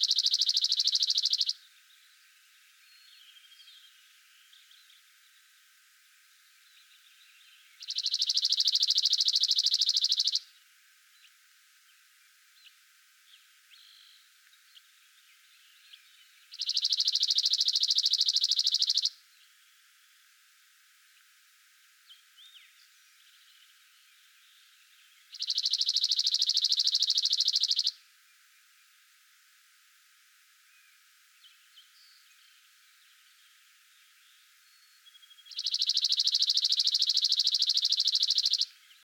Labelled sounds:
Chipping Sparrow (Spizella passerina)
- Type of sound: song